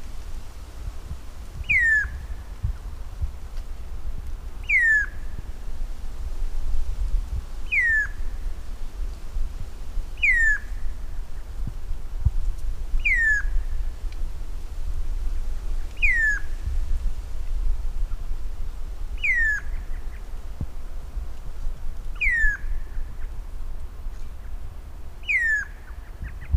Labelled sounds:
Chestnut-crowned Antpitta (Grallaria ruficapilla)
- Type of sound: call